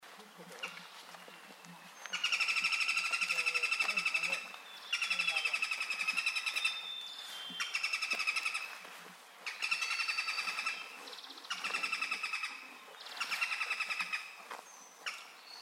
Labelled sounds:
Himalayan Flameback (Dinopium shorii)
- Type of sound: call, song
- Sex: male
- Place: Chamoli, Uttarakhand, India
- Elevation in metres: 2300
- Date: 2018-04-10 10:23